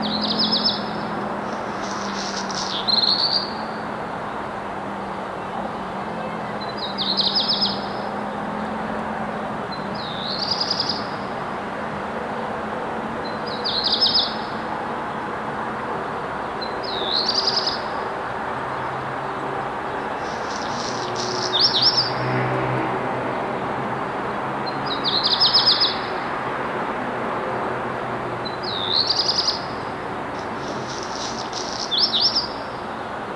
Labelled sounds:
Black Redstart (Phoenicurus ochruros)
- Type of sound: song